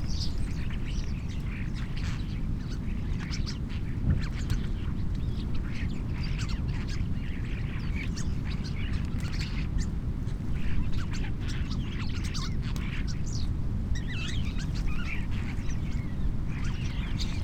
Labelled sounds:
Common Starling (Sturnus vulgaris)